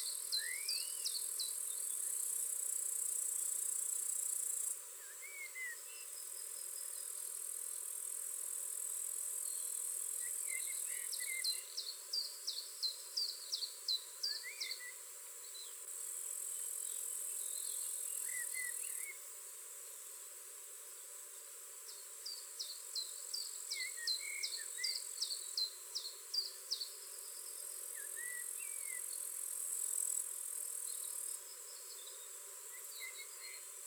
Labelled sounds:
Common Chiffchaff (Phylloscopus collybita)